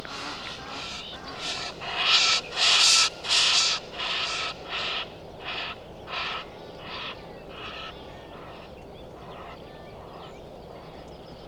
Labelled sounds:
Egyptian Goose (Alopochen aegyptiaca)
- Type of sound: flight call
- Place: Wartburgkreis (near Werra-Suhl-Tal), Kassel, Thüringen, Germany
- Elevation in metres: 220
- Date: 2022-06-01 07:30